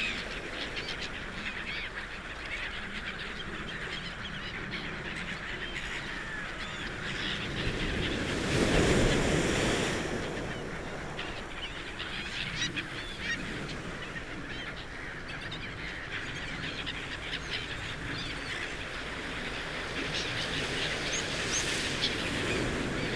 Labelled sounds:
Black-headed Gull (Chroicocephalus ridibundus)